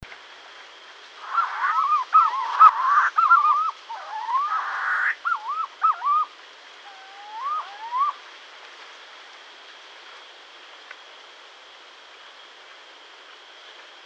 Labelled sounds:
Purple-throated Fruitcrow (Querula purpurata)
- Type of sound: call
- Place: Vier Kinderen, s Para, Suriname
- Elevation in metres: 20
- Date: 2019-07-26 10:41
- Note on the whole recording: Two or three birds disturbed by us, and started calling